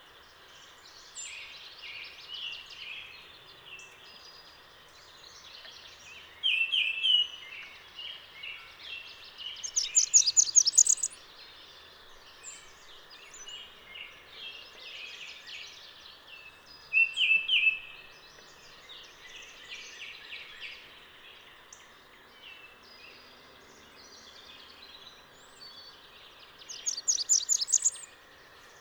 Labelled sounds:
Blackburnian Warbler (Setophaga fusca)